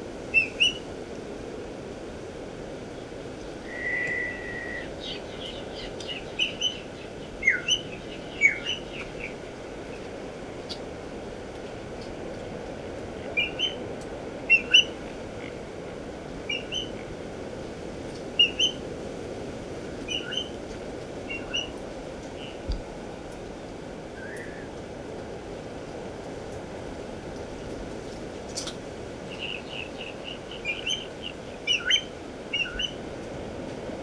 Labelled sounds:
Bristle-thighed Curlew (Numenius tahitiensis)
- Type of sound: call